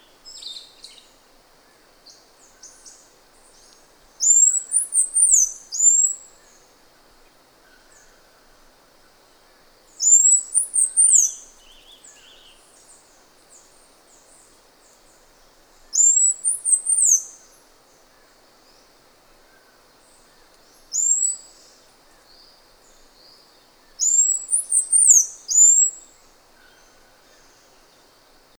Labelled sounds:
Half-collared Sparrow (Arremon semitorquatus)
- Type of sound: canto